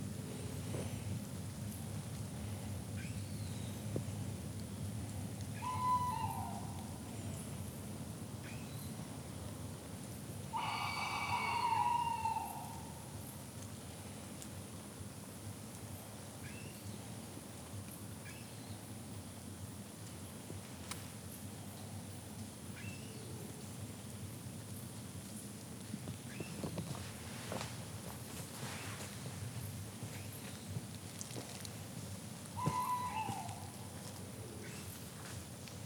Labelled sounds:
Tawny Owl (Strix aluco)
- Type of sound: song
- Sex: male
- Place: Kamenica nad Hronom, Nové Zámky District, Nitra Region, Slovakia
- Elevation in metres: 200
- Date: 2022-08-26 23:00
- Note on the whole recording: high-passed, probably two males in oak-hornbeam forest, the more aggressive call belongs to the bird that was calling for the whole night